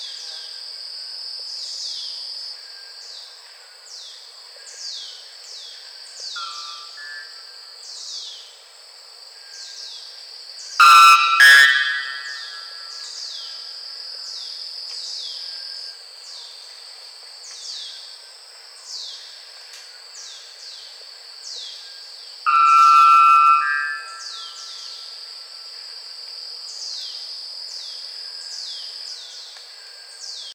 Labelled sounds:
White Bellbird (Procnias albus)
- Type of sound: song